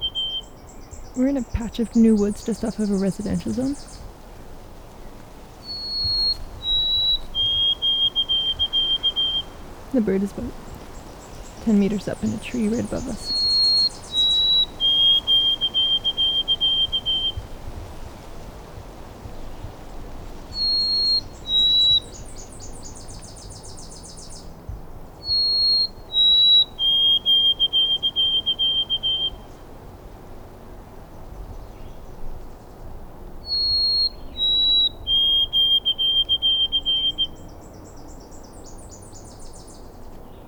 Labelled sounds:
White-throated Sparrow (Zonotrichia albicollis)
- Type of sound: song